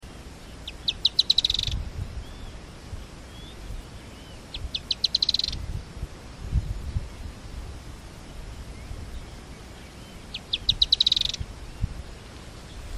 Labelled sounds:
Firewood-gatherer (Anumbius annumbi)
- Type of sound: call
- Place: Banhado do Maçarico region, Rio Grande, Rio Grande do Sul, Brazil
- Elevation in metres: 3
- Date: 2012-02-07